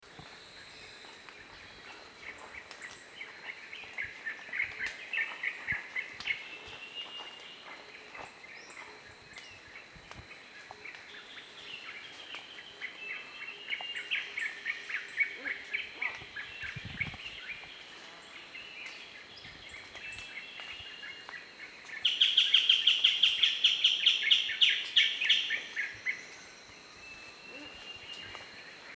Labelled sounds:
Yellow-whiskered Greenbul (Eurillas latirostris)
- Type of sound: song
- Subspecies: latirostris
- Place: Main Road, Kakamega Forest, Kenya
- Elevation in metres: 1600
- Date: 2017-12-04 16:00